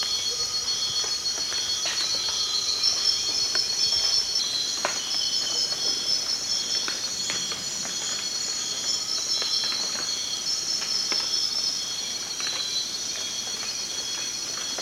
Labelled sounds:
Tschudi's Woodcreeper (Xiphorhynchus chunchotambo)
- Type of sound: call